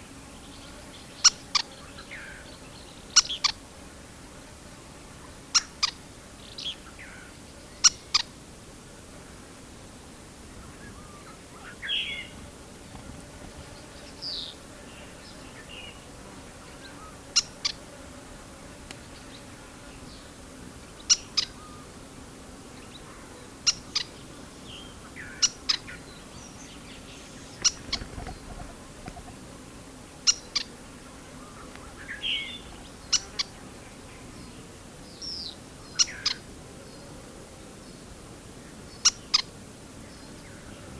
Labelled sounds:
Grey-and-white Tyrannulet (Pseudelaenia leucospodia)
- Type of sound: dawn song